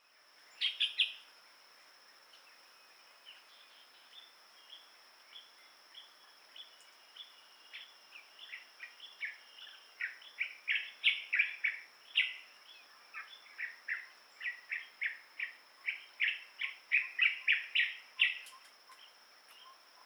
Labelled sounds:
Yellow-whiskered Greenbul (Eurillas latirostris)
- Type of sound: song
- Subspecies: latirostris
- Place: Ol Donyo Sabuk National Park, Machakos, Kenya
- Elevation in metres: 1700
- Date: 2019-06-02 09:15